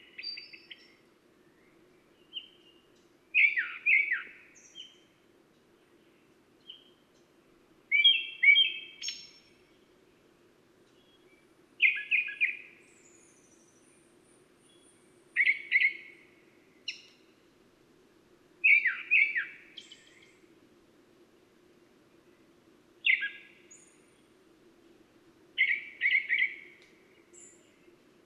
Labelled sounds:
Black Thrush (Turdus infuscatus)
- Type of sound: song